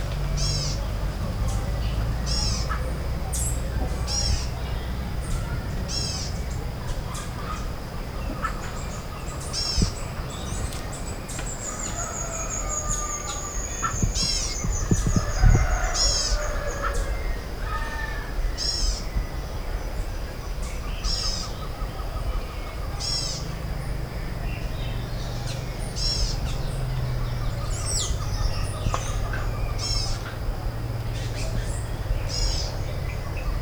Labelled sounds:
White-browed Gnatcatcher (Polioptila bilineata)
- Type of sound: call
- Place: Mindo, Pichincha, Ecuador
- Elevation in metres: 1200
- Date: 2023-01-06 13:30